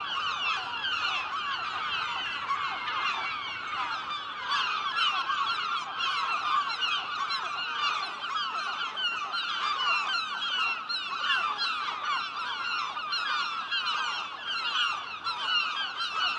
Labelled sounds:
European Herring Gull (Larus argentatus)
- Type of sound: call
- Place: Staithes, Redcar and Cleveland, England, United Kingdom
- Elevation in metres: 10
- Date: 2014-03-13 05:30